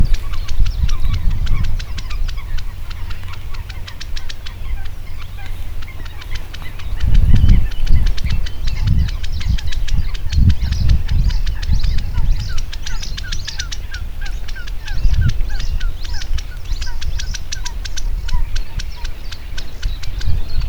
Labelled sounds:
Savi's Warbler (Locustella luscinioides)
- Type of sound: call
- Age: adult
- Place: Belval-en-Argonne, Marne, Grand Est, France
- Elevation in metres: 160
- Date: 2021-04-04 10:00